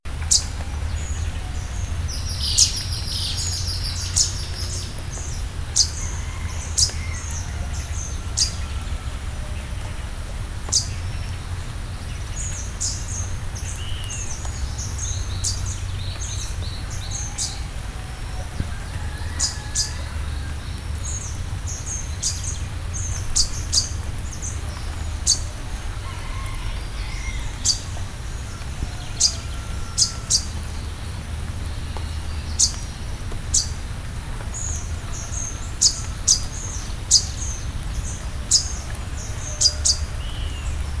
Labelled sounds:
Chestnut-capped Warbler (Basileuterus delattrii)
- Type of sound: call
- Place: El Valle de Antón, Coclé Province, Panama
- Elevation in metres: 600
- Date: 2017-09-24 06:56